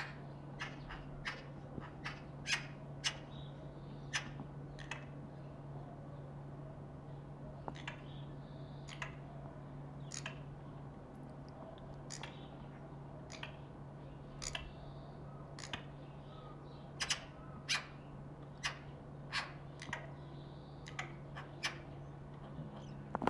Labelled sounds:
Eurasian Magpie (Pica pica)
- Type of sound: call